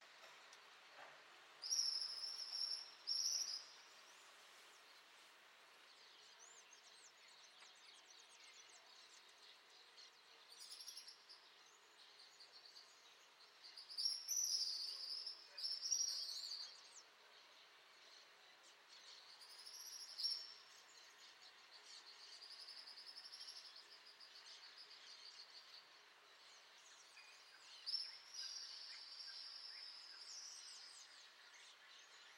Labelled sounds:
Tropical Kingbird (Tyrannus melancholicus)
- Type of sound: song
- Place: Hotel Sinú, Montería, Córdoba, Colombia
- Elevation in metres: 20
- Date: 2016-05-08 06:10
- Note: Recording made from 5th floor balcony of Hotel Sinú in highly urbanized city landscape, and edited for clarity